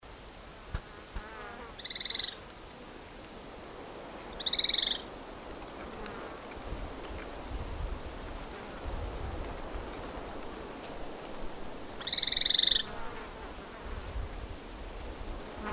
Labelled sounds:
Perija Tapaculo (Scytalopus perijanus)
- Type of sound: call
- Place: Cesar. Manaure, Serranía de Perijá, Páramo de Sabana Rubia, Colombia
- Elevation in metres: 3000
- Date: 2015-03-31 10:00